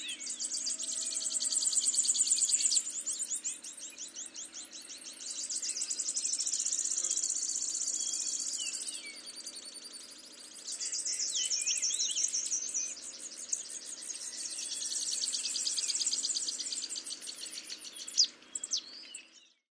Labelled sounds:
Grassland Yellow Finch (Sicalis luteola)
- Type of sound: song